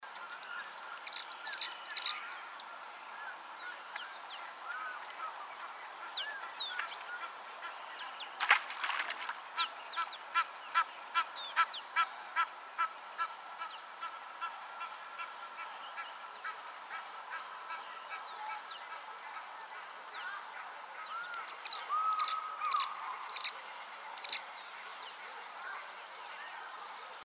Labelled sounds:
Pied Kingfisher (Ceryle rudis)
- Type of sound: call, fishing
- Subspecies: rudis
- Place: Lake Naivasha lakeside, Nakuru County, Kenya
- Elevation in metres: 1900
- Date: 2018-11-29 06:07